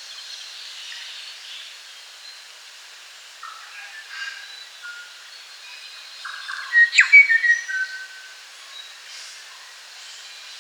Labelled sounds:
New Zealand Bellbird (Anthornis melanura)
- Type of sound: song